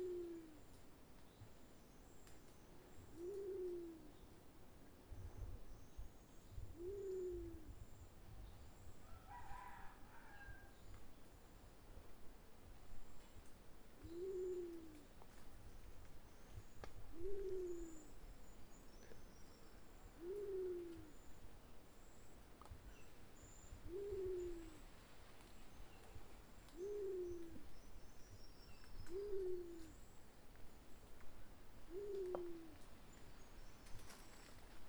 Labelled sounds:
White-throated Ground Dove (Pampusana xanthonura)
- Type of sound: song